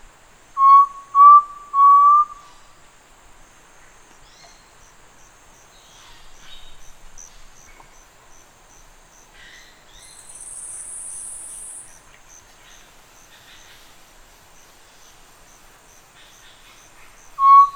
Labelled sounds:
Undulated Tinamou (Crypturellus undulatus)
- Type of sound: song